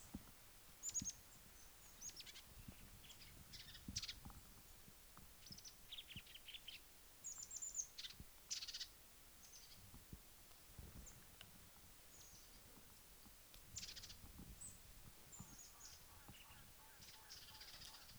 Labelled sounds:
Bridled Titmouse (Baeolophus wollweberi)
- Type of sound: call
- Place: Santa Rita Lodge, Santa Cruz County, Arizona, United States
- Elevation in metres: 1500
- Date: 2021-08-05